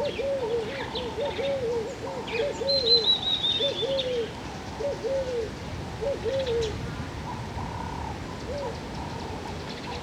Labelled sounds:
Spectacled Weaver (Ploceus ocularis)
- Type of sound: song